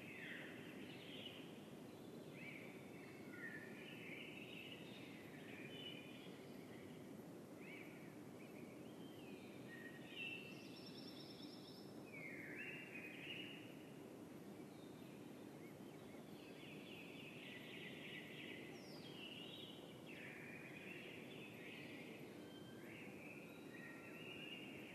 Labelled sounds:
Chinese Blackbird (Turdus mandarinus)